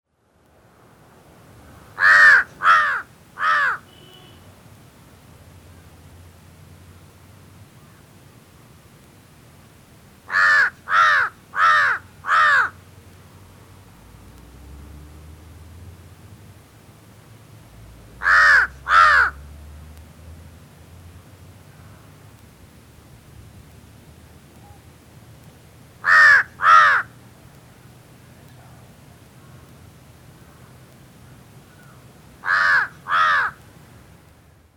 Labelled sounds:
Indian Jungle Crow (Corvus culminatus)
- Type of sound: song
- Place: Nuwara Eliya, Sri Lanka
- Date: 2003-01-02